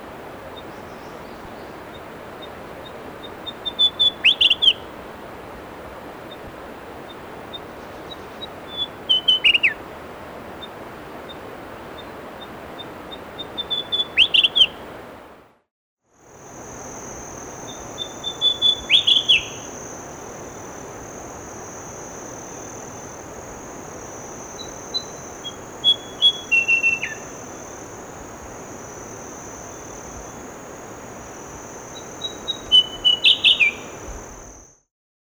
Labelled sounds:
Grey-bellied Tesia (Tesia cyaniventer)
- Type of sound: song